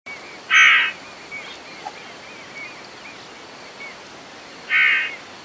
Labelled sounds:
Rufous-winged Antshrike (Thamnophilus torquatus)
- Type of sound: call
- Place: Brasília, Altiplano leste, Distrito Federal, Brazil
- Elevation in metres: 1000
- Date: 2017-10-08 06:42